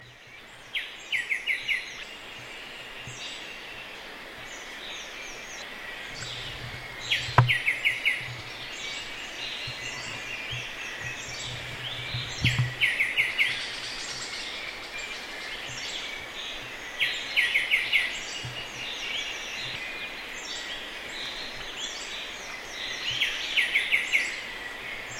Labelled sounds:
White-winged Becard (Pachyramphus polychopterus)
- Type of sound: song
- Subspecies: spixii
- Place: Reserva Biológica do Aguaí, Nova Veneza, Santa Catarina, Brazil
- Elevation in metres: 320
- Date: 2013-11-15 07:00